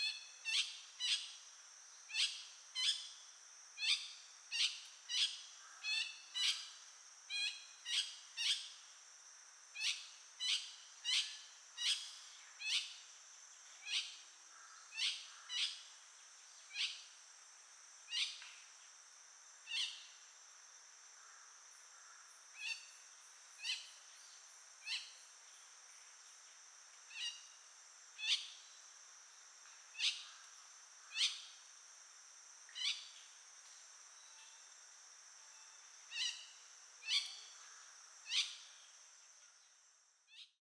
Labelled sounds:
Long-tailed Parakeet (Psittacula longicauda)
- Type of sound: call